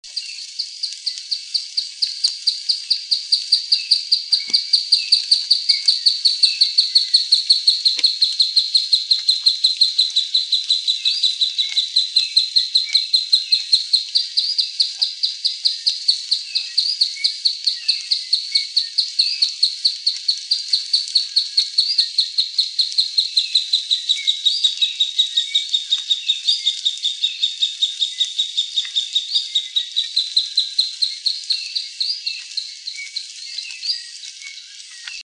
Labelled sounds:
Plain-winged Woodcreeper (Dendrocincla turdina)
- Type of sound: song
- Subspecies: turdina
- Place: Eldorado, Sao Paulo State, Brazil
- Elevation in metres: 62
- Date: 2004-01-18 06:03
- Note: Bird started to sing about one second before the recording began